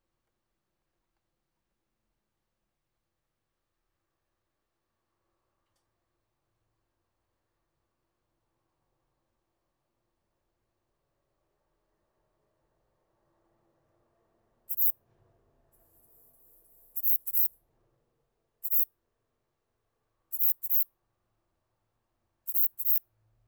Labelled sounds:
Carlotta's Saddle Bush-cricket (Ephippiger carlottae)
- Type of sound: calling song